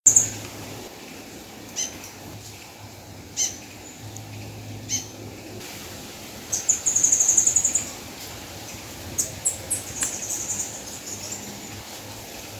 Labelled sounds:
Rufous-headed Tanager (Hemithraupis ruficapilla)
- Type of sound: alarm call, song
- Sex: male
- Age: adult
- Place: Goiânia, Goiânia, Goiás, Brazil
- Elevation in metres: 750
- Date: 2022-04-18 09:00